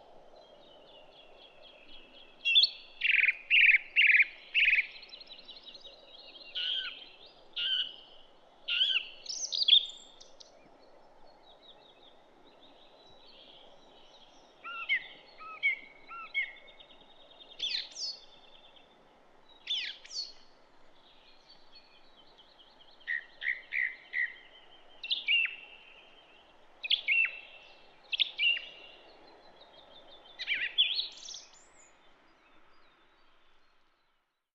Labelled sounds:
Song Thrush (Turdus philomelos)
- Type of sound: song